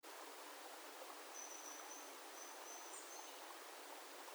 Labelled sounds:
Common Kingfisher (Alcedo atthis)
- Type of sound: flight call
- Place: Bobingen / Schwettinger -in Bayern, Germany
- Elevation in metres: 516
- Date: 2018-11-09